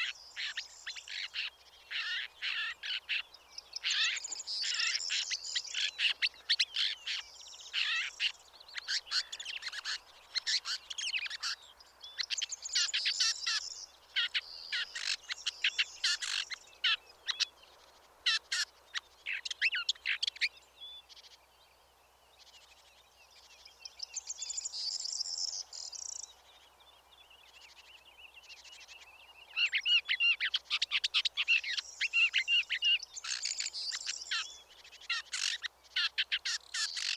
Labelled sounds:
Woodchat Shrike (Lanius senator)
- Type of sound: song